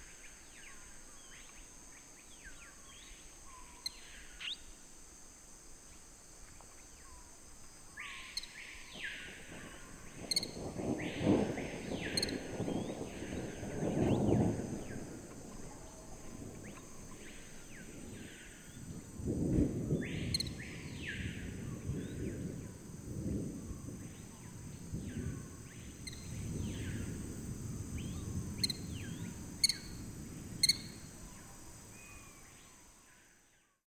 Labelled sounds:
Bat Falcon (Falco rufigularis)
- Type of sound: flight call